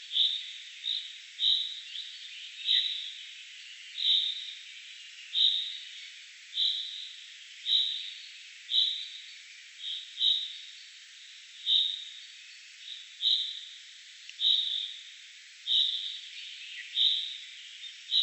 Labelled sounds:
Common Chaffinch (Fringilla coelebs)